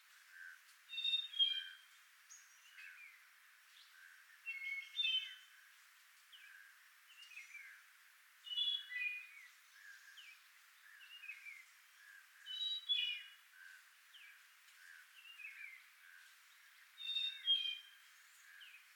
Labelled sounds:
Speckled Nightingale-Thrush (Catharus maculatus)
- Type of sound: song
- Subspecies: maculatus
- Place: Mindo (near San Carlos), Cantón San Miguel de Los Bancos, Pichincha, Ecuador
- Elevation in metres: 1400
- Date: 2023-08-13 11:00